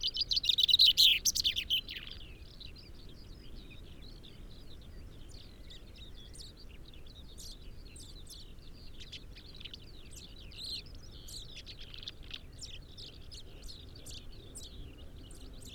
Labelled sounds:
Common Chaffinch (Fringilla coelebs)